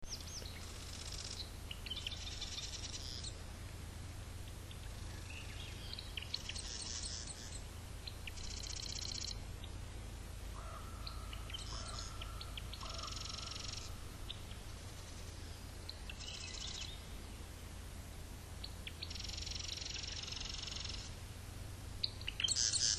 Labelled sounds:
Marsh Wren (Cistothorus palustris)
- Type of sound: song
- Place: Little Green Lake, Cariboo, British Columbia, Canada
- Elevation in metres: 1300
- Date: 2010-06-18 09:02